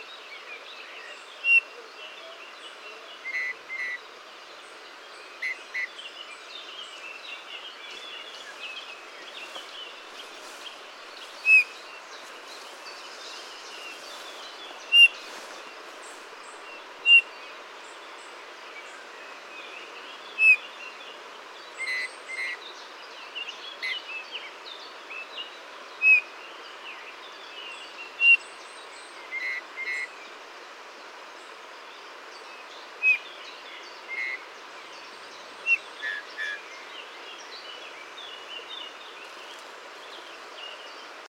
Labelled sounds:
Eurasian Bullfinch (Pyrrhula pyrrhula)
- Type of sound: song